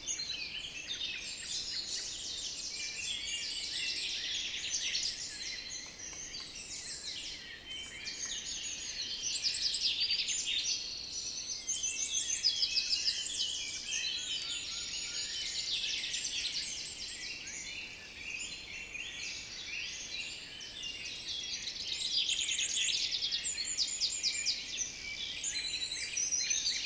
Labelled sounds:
Great Spotted Woodpecker (Dendrocopos major)